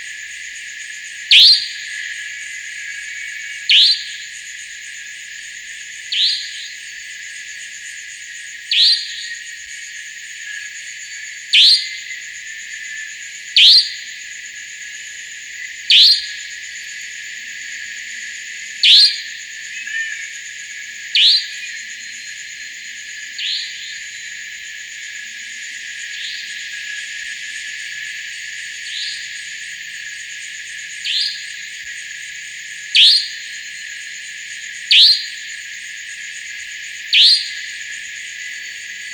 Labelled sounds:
Savanna Nightjar (Caprimulgus affinis)
- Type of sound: song